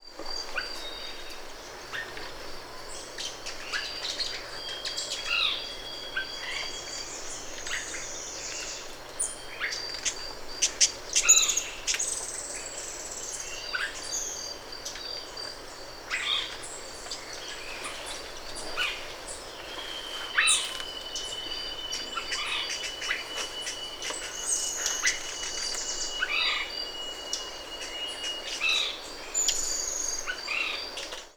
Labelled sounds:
Swainson's Thrush (Catharus ustulatus)
- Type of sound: call
- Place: Wild Sumaco Lodge, Cantón Archidona, Napo, Ecuador
- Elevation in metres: 1500
- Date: 2024-03-05 06:56